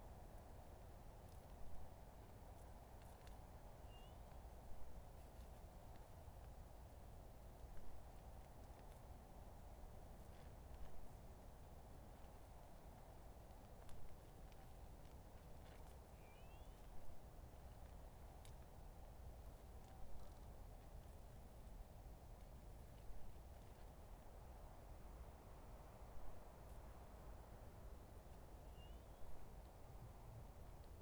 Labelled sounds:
Dupont's Lark (Chersophilus duponti)
- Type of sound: call